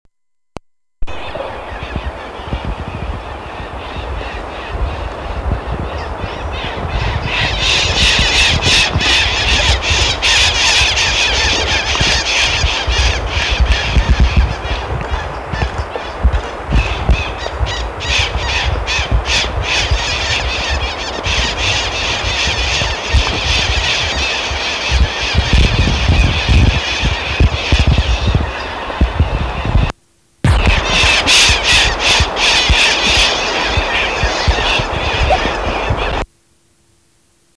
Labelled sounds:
Golden-plumed Parakeet (Leptosittaca branickii)
- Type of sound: call
- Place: Pillahuata Area, Manu Road, Peru
- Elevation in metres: 2670
- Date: 2009-06-15 09:23